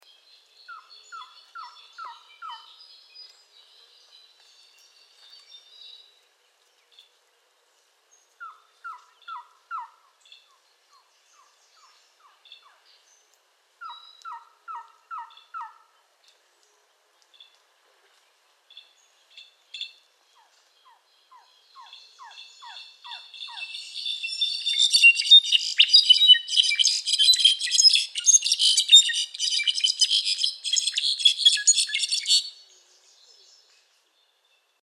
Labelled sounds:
Mountain Trogon (Trogon mexicanus)
- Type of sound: song
- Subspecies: clarus
- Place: Reserva de la Chara Pinta (Tufted Jay Preserve), Sinaloa, Mexico
- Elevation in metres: 2100
- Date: 2019-04-21 11:58